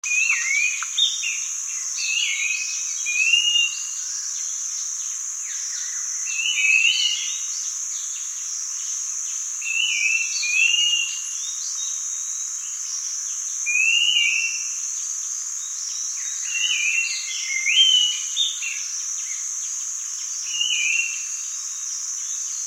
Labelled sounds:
Streaked Wren-Babbler (Gypsophila brevicaudata)
- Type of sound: call, song
- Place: Tambon Tha Sala, Amphoe Phu Ruea, Chang Wat Loei, Thailand
- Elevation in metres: 1500
- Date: 2017-02-08 08:00